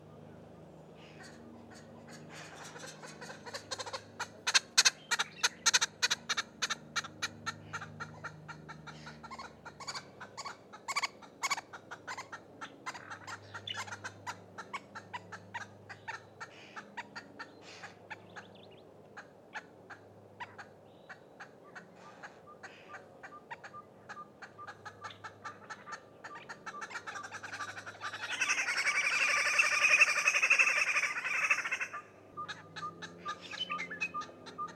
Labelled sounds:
Green Wood Hoopoe (Phoeniculus purpureus)
- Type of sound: flight call, song
- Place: Ndlambe Local Municipality (near Lujiko), Western District, Eastern Cape, South Africa
- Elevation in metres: 160
- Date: 2021-02-19 12:00